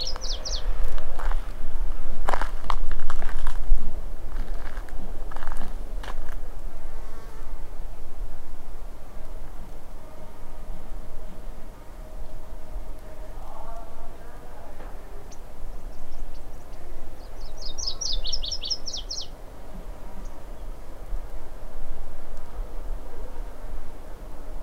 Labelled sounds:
Virginia's Warbler (Leiothlypis virginiae)
- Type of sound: song